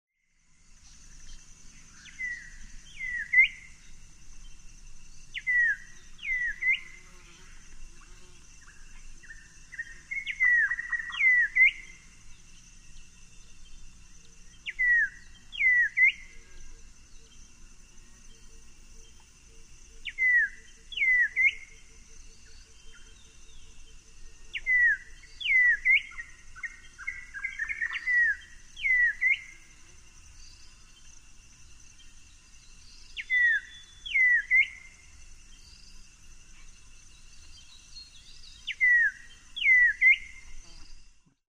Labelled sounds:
African Emerald Cuckoo (Chrysococcyx cupreus)
- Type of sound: song
- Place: Nyamibe Forest (Bonkro), Ghana
- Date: 2022-03-21 07:00